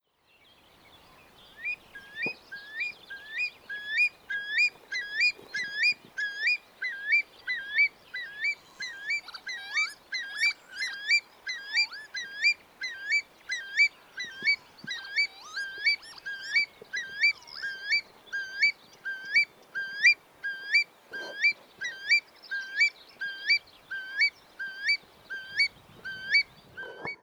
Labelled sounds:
Eurasian Curlew (Numenius arquata)
- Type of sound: alarm call
- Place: Haeska, Haapsalu City, Lääne maakond, Estonia
- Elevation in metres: 10
- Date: 2021-05-18 06:00